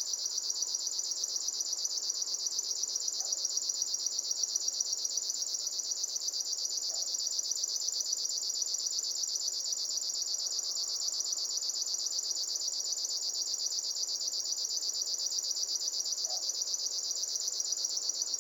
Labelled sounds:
River Warbler (Locustella fluviatilis)
- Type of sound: song